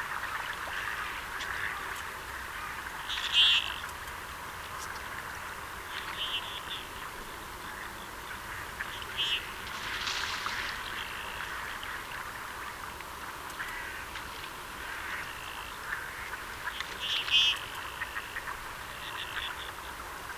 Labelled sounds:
Common Goldeneye (Bucephala clangula)
- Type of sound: song